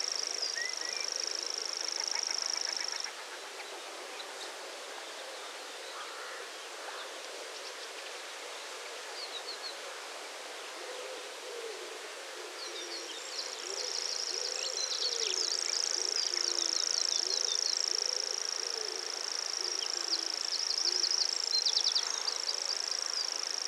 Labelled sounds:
Common Grasshopper Warbler (Locustella naevia)
- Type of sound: song